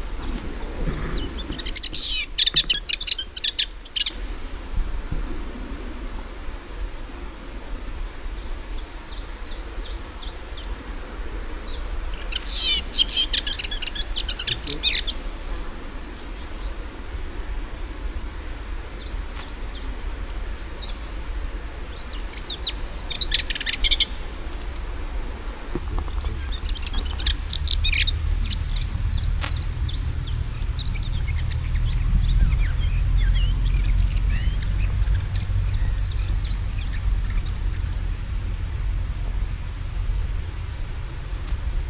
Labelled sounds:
Eastern Subalpine Warbler (Curruca cantillans)
- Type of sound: song